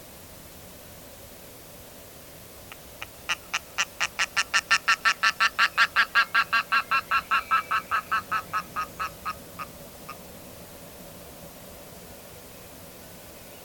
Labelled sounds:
Red-throated Loon (Gavia stellata)
- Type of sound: flight call
- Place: Thistle Cottage (near Sandwick), Shetland Islands, Scotland, United Kingdom
- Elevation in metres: 50
- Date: 2021-05-17 03:00